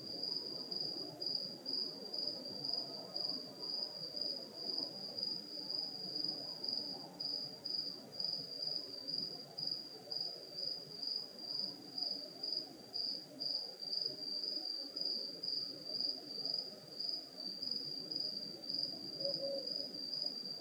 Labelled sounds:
Himalayan Owl (Strix nivicolum)